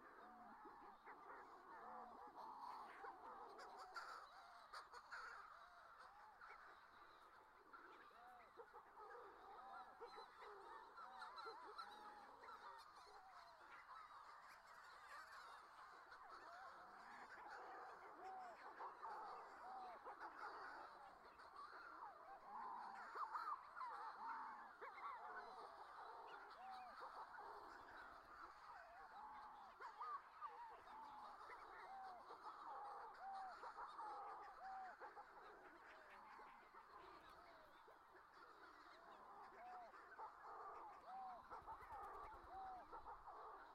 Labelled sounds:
Manx Shearwater (Puffinus puffinus)
- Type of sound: call